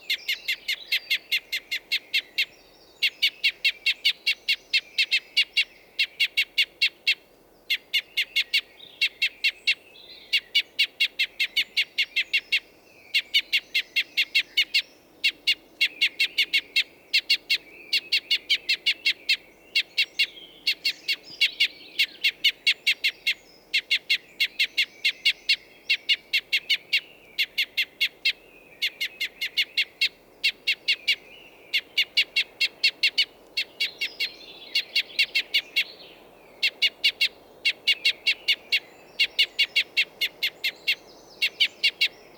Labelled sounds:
Red Crossbill (Loxia curvirostra)